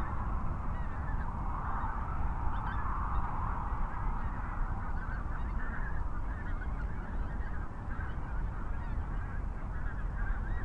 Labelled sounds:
Pink-footed Goose (Anser brachyrhynchus)